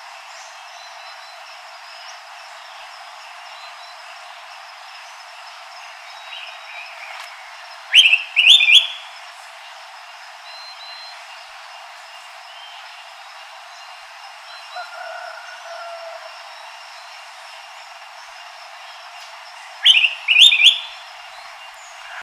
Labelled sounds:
Araripe Manakin (Antilophia bokermanni)
- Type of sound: song